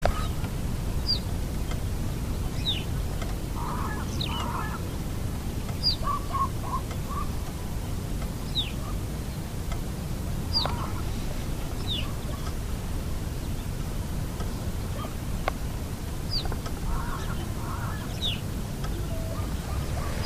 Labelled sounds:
Plain-backed Pipit (Anthus leucophrys)
- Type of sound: song
- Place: Hoekwil, Southern Cape, South Africa
- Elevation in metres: 217
- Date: 2011-06-25